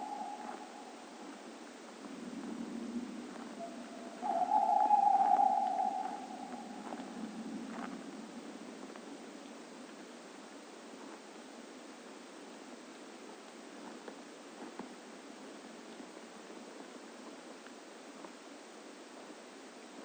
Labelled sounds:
Tawny Owl (Strix aluco)
- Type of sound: call